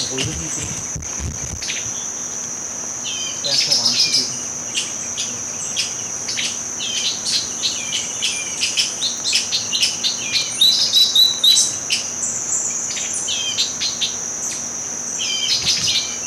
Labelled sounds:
Buff-fronted Foliage-gleaner (Dendroma rufa)
- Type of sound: call